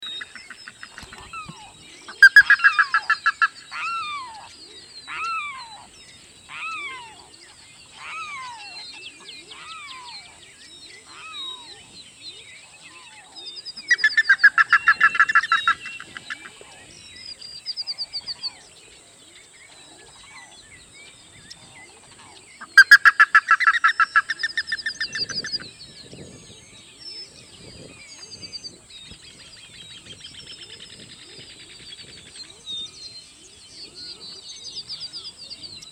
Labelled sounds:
Plumbeous Ibis (Theristicus caerulescens)
- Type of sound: call
- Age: adult
- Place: Mostardas, State of Rio Grande do Sul, Brazil
- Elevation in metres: 10
- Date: 2019-11-22 06:30